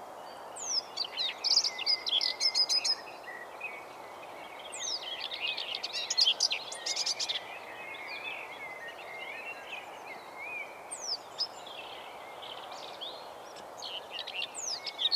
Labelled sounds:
Common Whitethroat (Curruca communis)